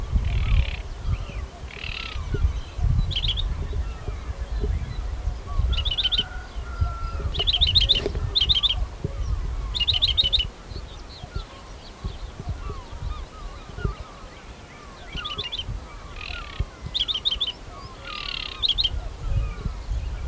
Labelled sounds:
Sedge Warbler (Acrocephalus schoenobaenus)
- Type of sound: call, song
- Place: Arrondissement de Dunkerque (near Boëseghem), Nord, Hauts-de-France, France
- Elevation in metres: 20
- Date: 2023-04-29 08:24
- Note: Normalized at -3 dB SNR (ISO/ITU) of -34.96 dB